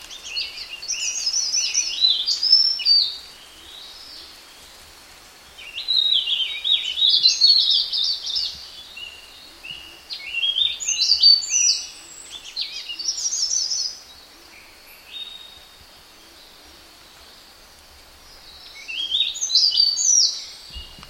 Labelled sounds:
Lompobattang Leaf Warbler (Phylloscopus sarasinorum)
- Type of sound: call, song
- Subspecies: nesophilus
- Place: Gunung Ambang, Sulawesi, Indonesia
- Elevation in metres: 1300
- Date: 2013-09-24 10:00